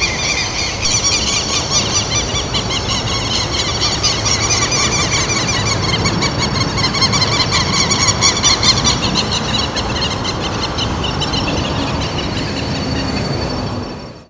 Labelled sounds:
Southern Lapwing (Vanellus chilensis)
- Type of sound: song